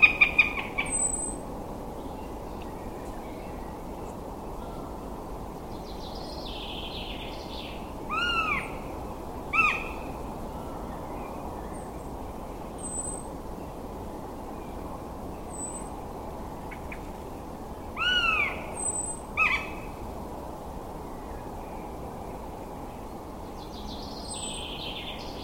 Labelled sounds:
Northern Goshawk (Accipiter gentilis)
- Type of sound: call